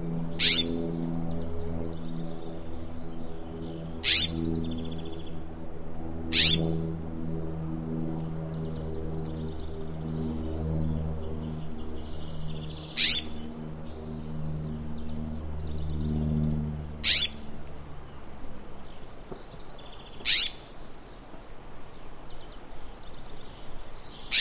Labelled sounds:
California Scrub Jay (Aphelocoma californica)
- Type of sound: call